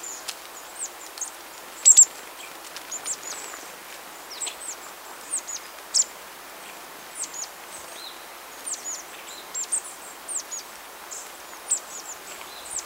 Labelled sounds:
Coal Tit (Periparus ater)
- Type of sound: call